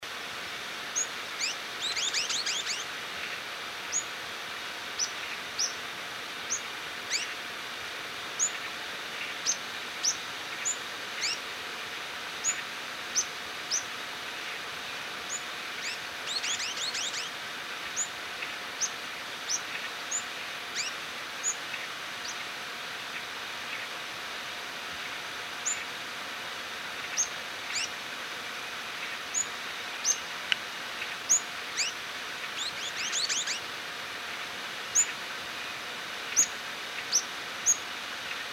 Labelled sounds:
Saw-billed Hermit (Ramphodon naevius)
- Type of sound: song
- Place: Rio Piavú, Camburi, São Sebastião, São Paulo, Brazil
- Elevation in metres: 25
- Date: 1991-09-08 10:30
- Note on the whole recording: Fita K7 01-34